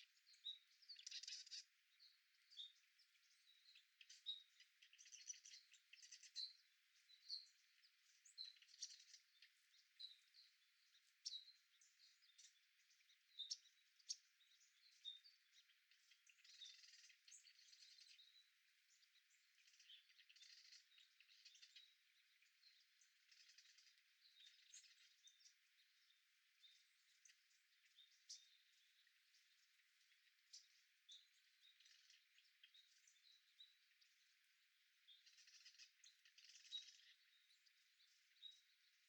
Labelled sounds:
Marsh Wren (Cistothorus palustris)
- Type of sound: song